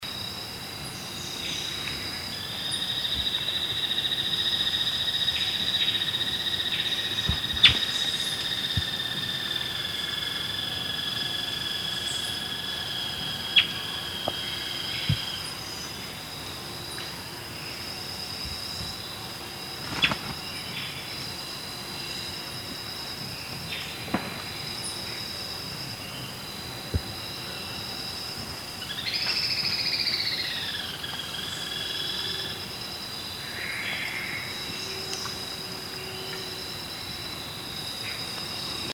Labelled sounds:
Santa Marta Tapaculo (Scytalopus sanctaemartae)
- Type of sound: song
- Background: Turdus flavipes (female call)
- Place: Magdalena: San Lorenzo ridge, Sierra Nevada de Santa Marta, Colombia
- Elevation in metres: 1800
- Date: 2007-02-06 17:55
- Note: Humid forest. Krabbe (2008) cut 7. Tape reference: A 4-9